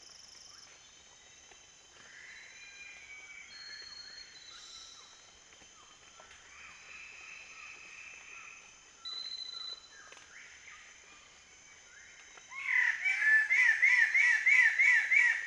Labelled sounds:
Standardwing (Semioptera wallacii)
- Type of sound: song